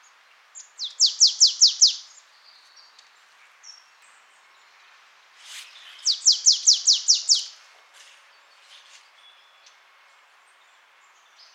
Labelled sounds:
Marsh Tit (Poecile palustris)
- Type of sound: song